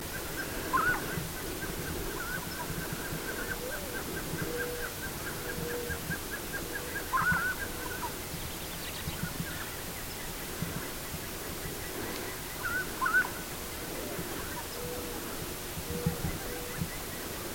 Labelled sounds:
Mountain Quail (Oreortyx pictus)
- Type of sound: call
- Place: Mile 0.75, Upper Big Tujunga Canyon Road, San Gabriel Mountains, Los Angeles County, California, United States
- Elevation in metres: 1100
- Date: 2014-04-13 07:17
- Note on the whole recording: Recorded in an area of chaparral that burned in September 2009. Some of the area is still open. This area has a lot of chamise. Equipment: Olympus LS-10S, Sennheiser ME62, and a Telinga 22 inch dish. Cropped and amplified by 8 dB